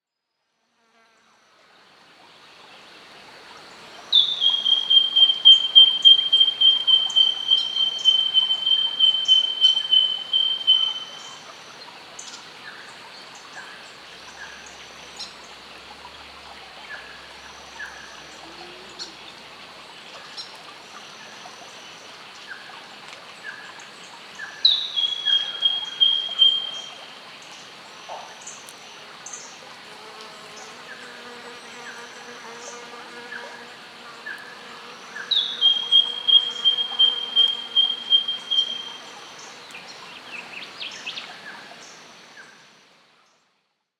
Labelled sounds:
White-throated Treecreeper (Cormobates leucophaea)
- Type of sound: song
- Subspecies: leucophaea
- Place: Dunn's Swamp, Wollemi National Park, New South Wales, Australia
- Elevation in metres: 650
- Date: 2016-10-24 16:30